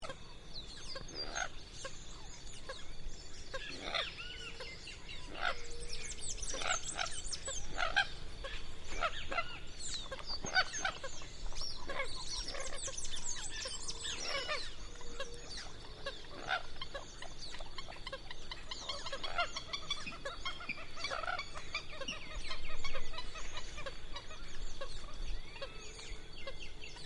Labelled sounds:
Purple Gallinule (Porphyrio martinica)
- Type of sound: call
- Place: Reserva Ecológica de Guapi Açu (REGUA), RJ, Brazil
- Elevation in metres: 30
- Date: 2011-11-20 06:29